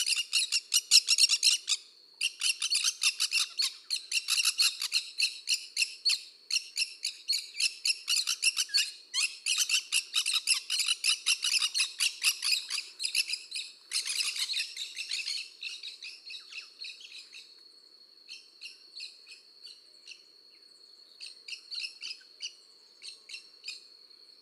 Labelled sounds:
Green-cheeked Parakeet (Pyrrhura molinae)